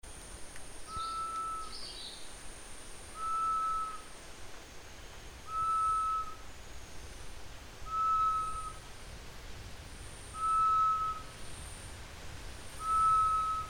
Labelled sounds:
Tawny-faced Quail (Rhynchortyx cinctus)
- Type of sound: call
- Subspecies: cinctus
- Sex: male
- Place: Altos del Torreón, Altos de Cerro Azul, Panama
- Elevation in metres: 800
- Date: 2016-06-13 11:00
- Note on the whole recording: Just off Calle Maipo trail, on ridge top. Called from stationary position. This was recorded about 30 seconds into the series of single-note calls. Starts very softly and gradually increases volume. Followed this sequence with a softer string of single-note calls that lasted 3 minutes (also uploaded on XC). Although this is in response to tape, it is undistiguishable to my ear from "natural" calls that are usually given near or at dusk, very rarely - if ever - during the day